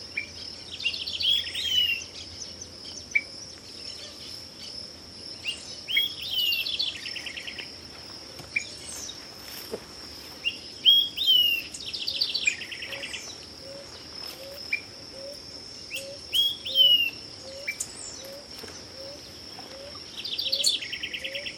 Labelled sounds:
Olive-sided Flycatcher (Contopus cooperi)
- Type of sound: song